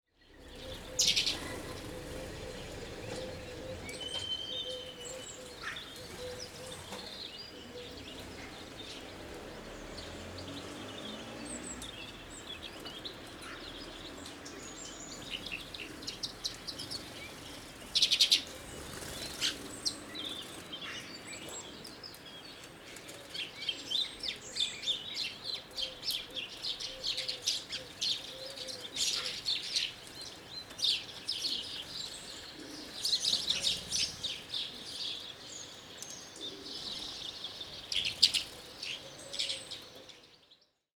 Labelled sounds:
Alpine Accentor (Prunella collaris)
- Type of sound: call, flight call
- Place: Cordes-sur-Ciel, Tarn, Occitanie, France
- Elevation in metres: 280
- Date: 2023-03-12 09:15